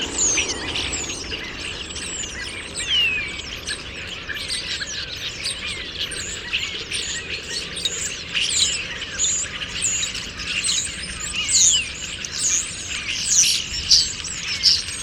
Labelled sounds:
Common Starling (Sturnus vulgaris)
- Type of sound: song